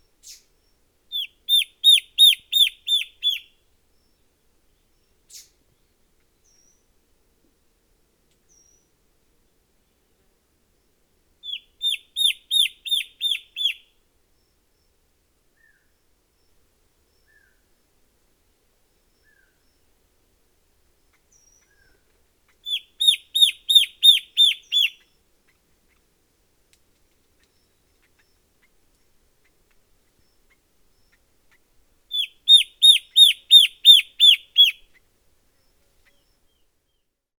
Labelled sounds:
Slender Antbird (Rhopornis ardesiacus)